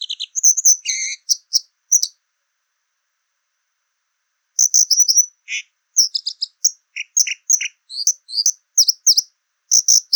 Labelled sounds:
White-throated Dipper (Cinclus cinclus)
- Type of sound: song